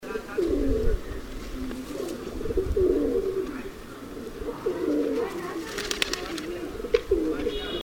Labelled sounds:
Rock Dove (Columba livia)
- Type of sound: call
- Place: saldi pond, India
- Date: 2012-04-12